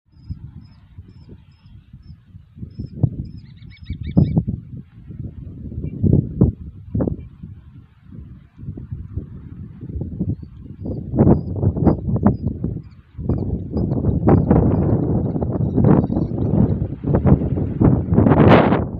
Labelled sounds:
Common Kestrel (Falco tinnunculus)
- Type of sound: begging call, call
- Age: adult
- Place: Oldonyosambu, Arusha, Tanzania
- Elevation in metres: 1800
- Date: 2020-10-18 12:53
- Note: a adult calling on top of a tree with a young bird nearby which was occasionally giving begging calls